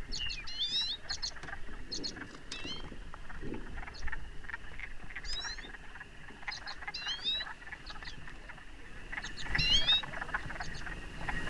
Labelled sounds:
Common Redpoll (Acanthis flammea)